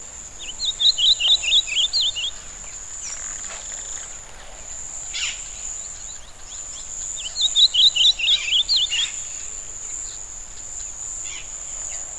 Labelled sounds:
Masked Yellowthroat (Geothlypis aequinoctialis)
- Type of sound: song
- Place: Laguna Unare, Anzoategui 0 -, Venezuela
- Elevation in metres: 20
- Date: 2002-08-04 07:00